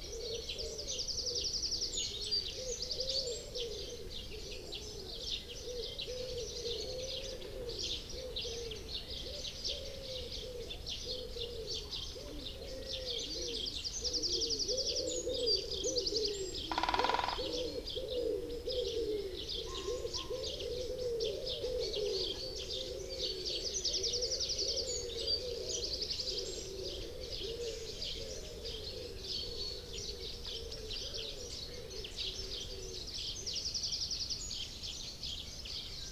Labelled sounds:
Great Spotted Woodpecker (Dendrocopos major)
- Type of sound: drumming